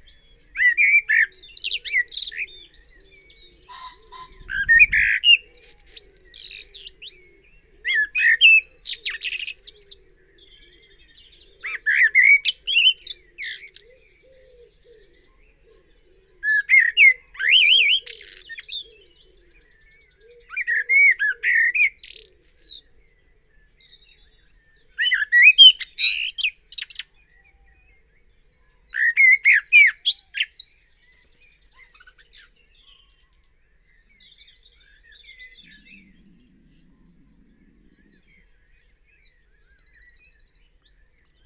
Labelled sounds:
Common Blackbird (Turdus merula)
- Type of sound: song